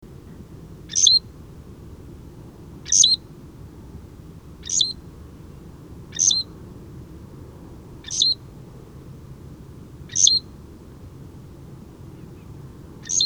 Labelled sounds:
Great Grey Shrike (Lanius excubitor)
- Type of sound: song
- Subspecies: koenigi
- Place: Isla de Lanzarote (near Teguise), Las Palmas, Canary Islands, Spain
- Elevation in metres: 80
- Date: 2003-03-18 12:00